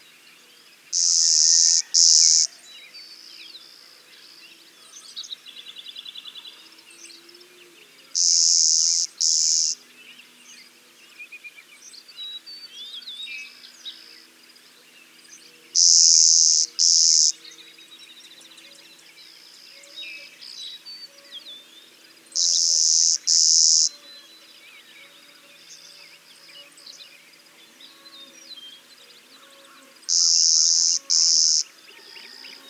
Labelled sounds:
Clay-colored Sparrow (Spizella pallida)
- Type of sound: song